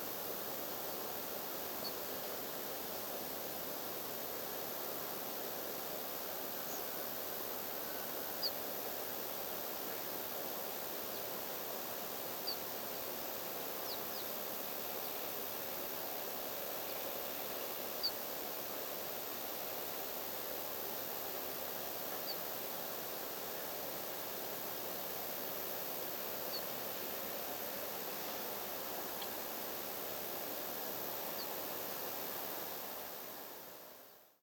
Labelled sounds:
Ortolan Bunting (Emberiza hortulana)
- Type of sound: nocturnal flight call